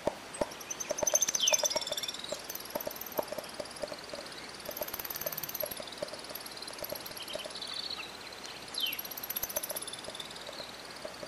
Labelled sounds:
Stripe-crowned Spinetail (Cranioleuca pyrrhophia)
- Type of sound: song